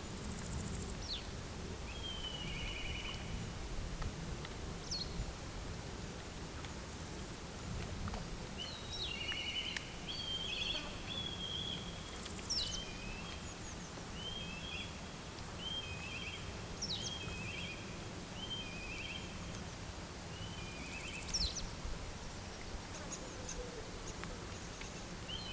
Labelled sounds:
Black Kite (Milvus migrans)